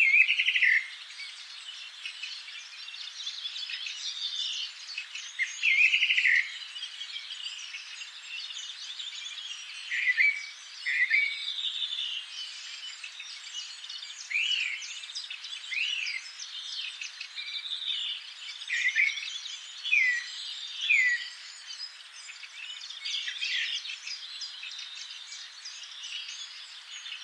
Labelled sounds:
Song Thrush (Turdus philomelos)
- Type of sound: song